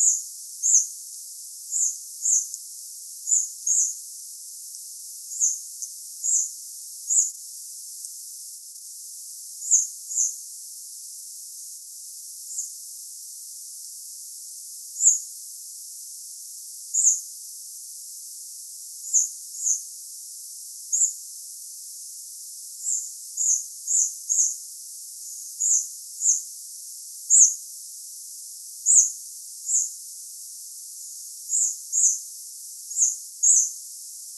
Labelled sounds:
Hawfinch (Coccothraustes coccothraustes)
- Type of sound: call